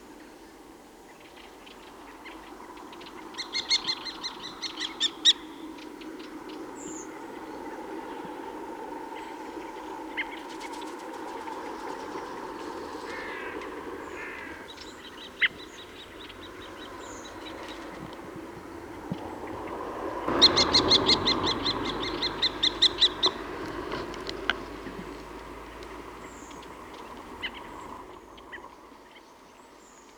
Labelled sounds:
Common Kestrel (Falco tinnunculus)
- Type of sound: flight call
- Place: Armorique Natural Regional Park (near Ouessant), Finistère, Bretagne, France
- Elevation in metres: 30
- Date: 2018-11-02 09:00